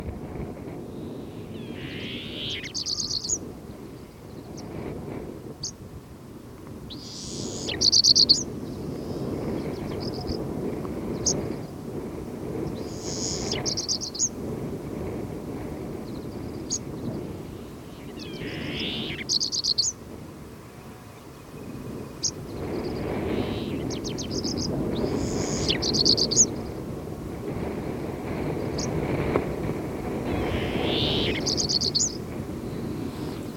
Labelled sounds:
Short-billed Pipit (Anthus furcatus)
- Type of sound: flight call, song
- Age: adult
- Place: Arerunguá, Departamento de Salto, Uruguay
- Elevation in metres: 160
- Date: 2022-12-16 10:30